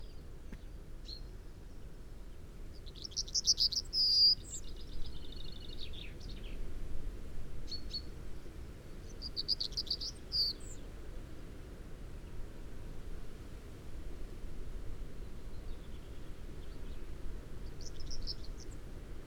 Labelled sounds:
Yellowhammer (Emberiza citrinella)
- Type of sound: song
- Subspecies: citrinella
- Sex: male
- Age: adult
- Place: Ryedale District (near Helperthorpe), North Yorkshire, England, United Kingdom
- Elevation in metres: 80
- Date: 2021-02-25 08:36